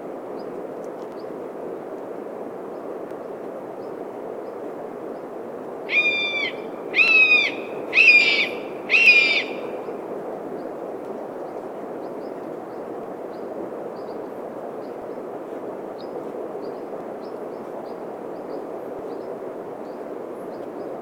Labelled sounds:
Northern Goshawk (Accipiter gentilis)
- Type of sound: call